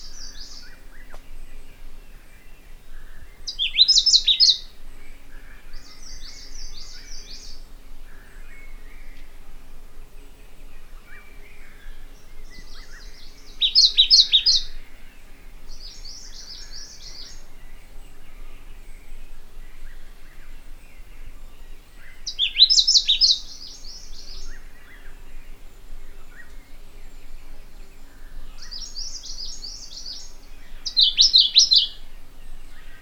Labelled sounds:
Martens's Warbler (Phylloscopus omeiensis)
- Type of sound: song